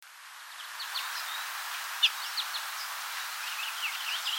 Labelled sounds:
American Goldfinch (Spinus tristis)
- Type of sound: call
- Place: 2310 North Wygant Street, North Portland, Multnomah County, Oregon, United States
- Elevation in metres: 60
- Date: 2019-07-19 14:25